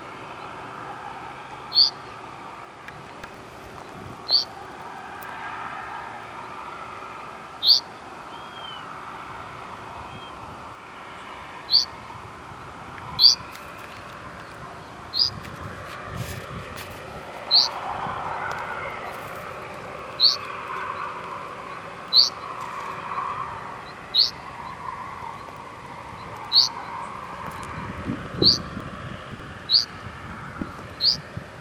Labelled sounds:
White-winged Swallow (Tachycineta albiventer)
- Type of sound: song
- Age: adult
- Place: Setor Samambaia, mata seca, perto da UFG-Agronomia, Goiânia-Goiás, Brazil
- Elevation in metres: 750
- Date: 2019-11-11 16:38